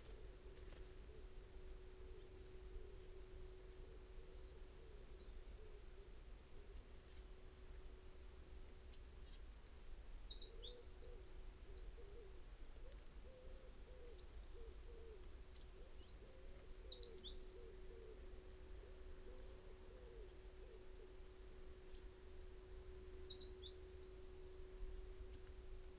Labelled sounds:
Eurasian Wren (Troglodytes troglodytes)
- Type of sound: song